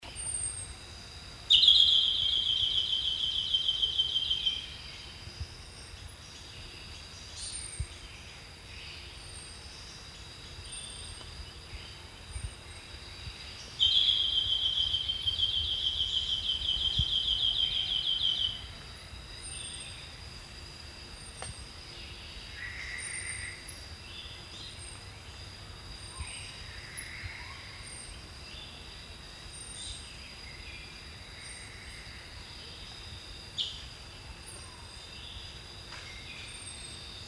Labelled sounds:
Yellow-legged Thrush (Turdus flavipes)
- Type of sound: call, song
- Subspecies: venezuelensis
- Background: Ciccaba virgata (song), Scytalopus sanctaemartae (brzk call)
- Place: Magdalena: San Lorenzo ridge, Sierra Nevada de Santa Marta, Colombia
- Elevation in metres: 1800
- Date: 2007-02-06 18:15
- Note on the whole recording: Humid forest. Krabbe (2008) cut 5. Tape reference: A 27-38